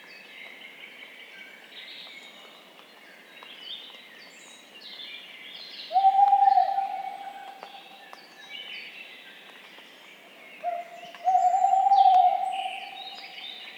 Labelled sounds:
Tawny Owl (Strix aluco)
- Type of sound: song